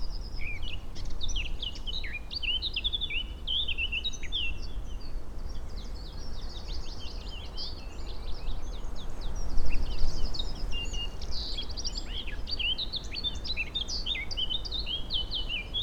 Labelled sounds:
Eurasian Blackcap (Sylvia atricapilla)
- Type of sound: song